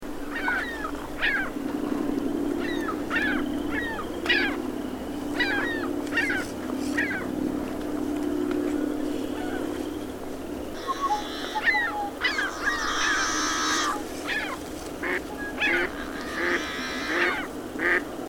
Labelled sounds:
Ring-billed Gull (Larus delawarensis)
- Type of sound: call
- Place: Humboldt, SK, Canada
- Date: 2013-05-05 07:55